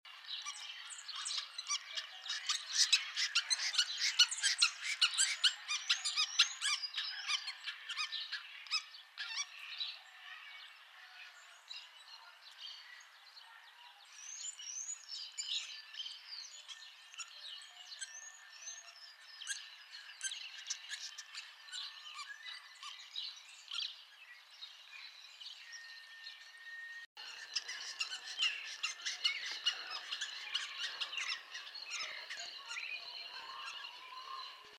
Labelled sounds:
White-fronted Woodpecker (Melanerpes cactorum)
- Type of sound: call
- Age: adult
- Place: Reserva Paraba Frente Roja (Armonia), Departamento de Cochabamba, Bolivia
- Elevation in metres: 1500
- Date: 2021-11-20 14:28
- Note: interaction calls as three birds of four on a candelabra cactus try to exclude the fourth; interval shortened at 0:14, and some very quiet conversational calls, purpose unknown; interval shortened at 0:27